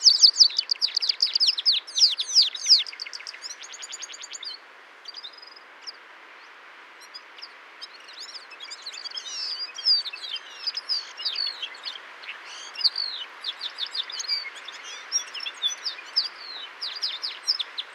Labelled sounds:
Atlantic Canary (Serinus canaria)
- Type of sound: song